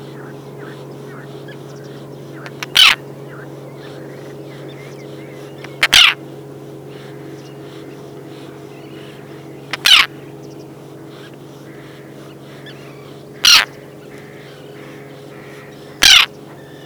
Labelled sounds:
Common Tern (Sterna hirundo)